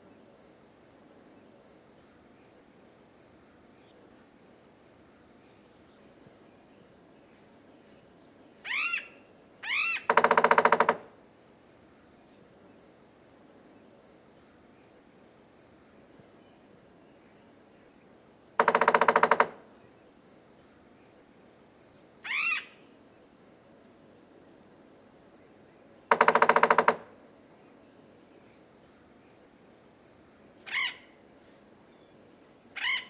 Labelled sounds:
Acorn Woodpecker (Melanerpes formicivorus)
- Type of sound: call, drumming
- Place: Madera Canyon area, AZ, United States
- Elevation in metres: 1500
- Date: 2022-05-04 06:47